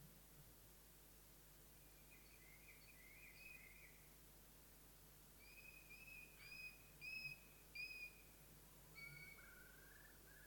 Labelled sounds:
European Golden Plover (Pluvialis apricaria)
- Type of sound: call
- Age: adult
- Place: Rùm, Highland Council, Scotland, United Kingdom
- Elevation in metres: 10
- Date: 2021-04-25 22:26